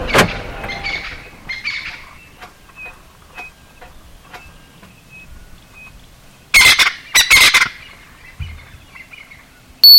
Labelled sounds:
Crested Francolin (Ortygornis sephaena)
- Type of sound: call
- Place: Makhado (near Louis Trichardt), Far North, Limpopo, South Africa
- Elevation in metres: 900
- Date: 2013-12-11 06:00